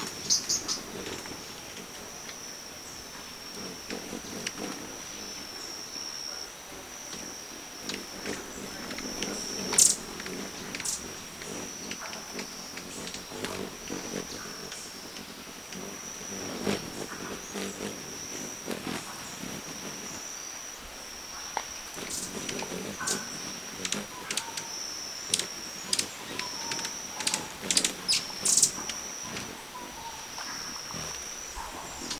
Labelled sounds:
Crowned Woodnymph (Thalurania colombica)
- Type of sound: call